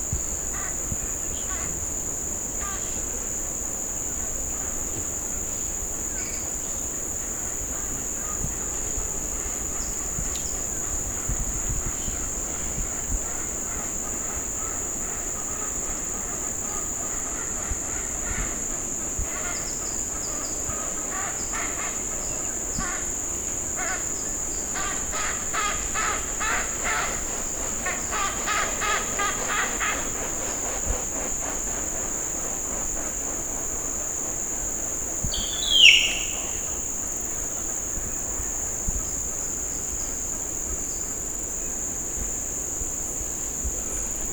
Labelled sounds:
Blyth's Hornbill (Rhyticeros plicatus)
- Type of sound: call